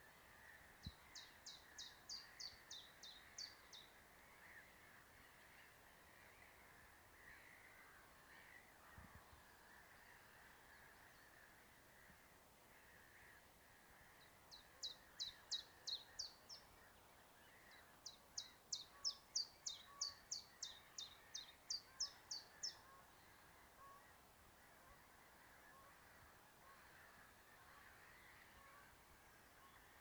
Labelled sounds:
Common Chiffchaff (Phylloscopus collybita)
- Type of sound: song